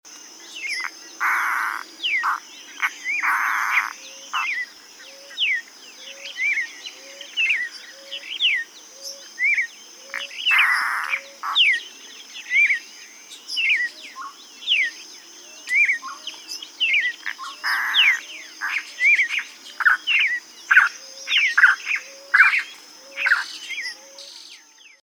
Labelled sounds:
Red-crested Cardinal (Paroaria coronata)
- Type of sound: song
- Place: Passo do Lontra, Pantanal de Miranda, MS, Brazil
- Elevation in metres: 90
- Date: 2000-01-14 06:12
- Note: Cerrado subject to seasonal flooding. Not seen. 90% certain of ID